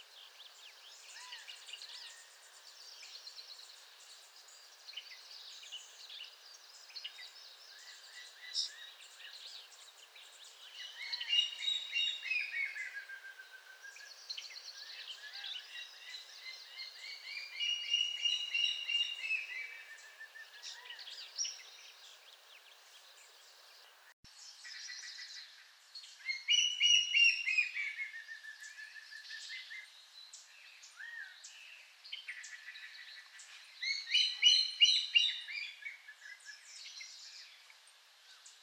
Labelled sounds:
Common Black Hawk (Buteogallus anthracinus)
- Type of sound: call